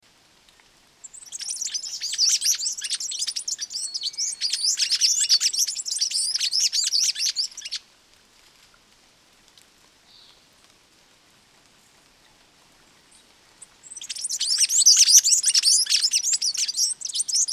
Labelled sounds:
Yellow-green Brushfinch (Atlapetes luteoviridis)
- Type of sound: song
- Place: Cerro Colorado, Comarca Ngobe-Bugle (formerly Chiriqui province), Panama
- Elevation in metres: 1600
- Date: 2013-03-13 10:20
- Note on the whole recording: Song from a pair of birds in response to playback. While singing the birds were perched near the top of tall trees in otherwise fairly stunted forest near a ridge top